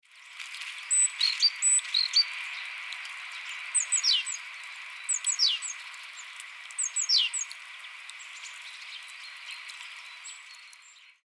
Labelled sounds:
Great Tit (Parus major)
- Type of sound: call
- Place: Mława (near Mlawa), Mława County, Masovian Voivodeship, Poland
- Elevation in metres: 140
- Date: 2014-02-07 12:30
- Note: Habitat: young mixed forest